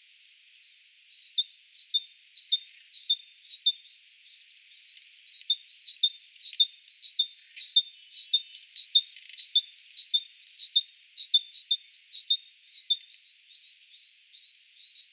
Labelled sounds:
Great Tit (Parus major)
- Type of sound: song